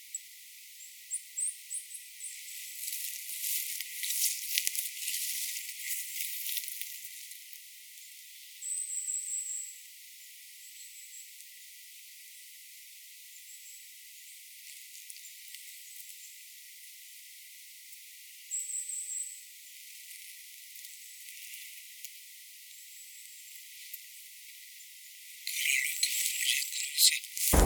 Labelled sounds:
Goldcrest (Regulus regulus)
- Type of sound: call